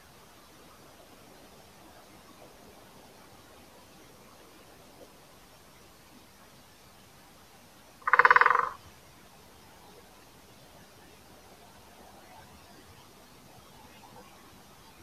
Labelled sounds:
Great Spotted Woodpecker (Dendrocopos major)
- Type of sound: drumming